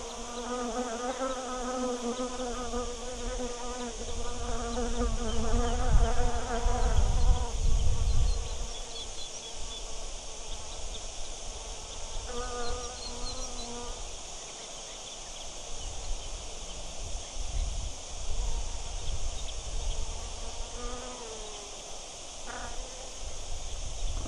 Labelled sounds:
Red Crossbill (Loxia curvirostra)